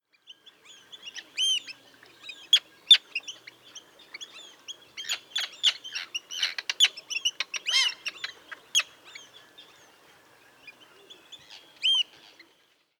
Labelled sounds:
Arctic Tern (Sterna paradisaea)
- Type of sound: alarm call, call, flight call
- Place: Holm, Øksnes, Nordland, Norway
- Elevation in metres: 0
- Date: 2021-06-12 16:30